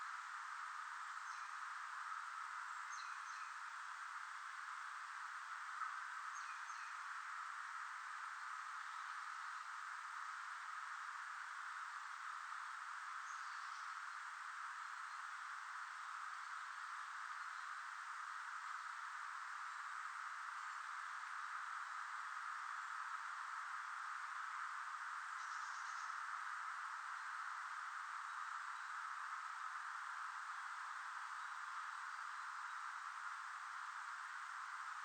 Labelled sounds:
Great Tit (Parus major)
- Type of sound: call